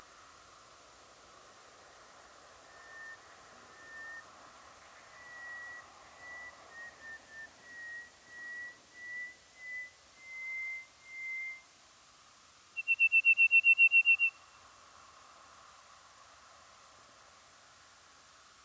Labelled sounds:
Greater Hoopoe-Lark (Alaemon alaudipes)
- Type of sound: song
- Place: HaArava Region, Be'er Sheva, South District, Israel
- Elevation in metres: 190
- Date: 2019-04-02 09:00